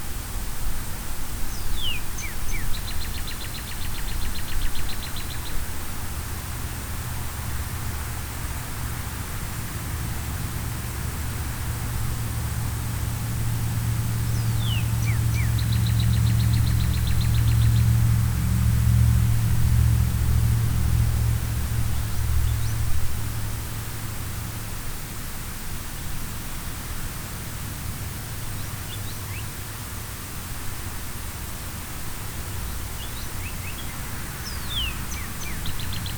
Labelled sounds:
Northern Cardinal (Cardinalis cardinalis)
- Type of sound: song
- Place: Super 8 Motel, 51st Street, Austin, TX, United States
- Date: 2016-05-29 7:30
- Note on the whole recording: Recording edits: normalized to -1.0 db. Removed narration and disruptive sounds